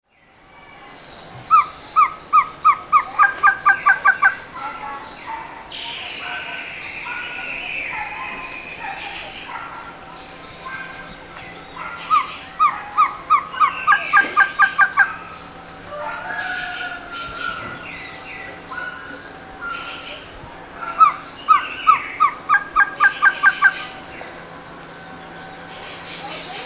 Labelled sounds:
Blackish-grey Antshrike (Thamnophilus nigrocinereus)
- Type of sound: song, song by a male
- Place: Saint-Georges, close to town, French Guiana
- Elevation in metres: 6
- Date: 2011-09-20